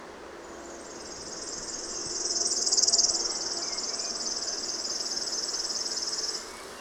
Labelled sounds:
River Warbler (Locustella fluviatilis)
- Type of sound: song
- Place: Obbola, Umeå, Västerbottens län, Sweden
- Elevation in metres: 10
- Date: 2018-06-26 23:30